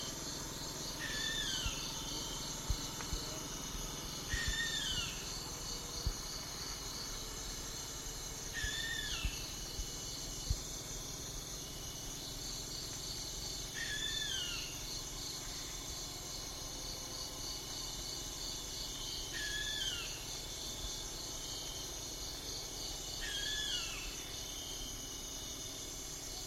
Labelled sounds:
Eastern Barn Owl (Tyto javanica)
- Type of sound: call
- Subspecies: delicatula
- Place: Apui, Alor, Indonesia
- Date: 2014-04-05 21:37